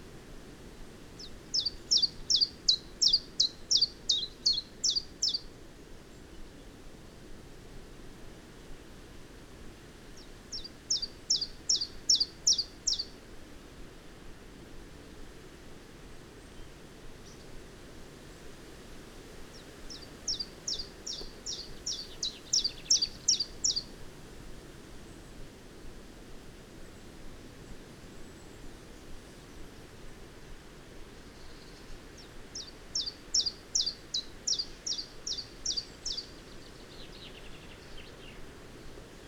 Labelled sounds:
Common Chiffchaff (Phylloscopus collybita)
- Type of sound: song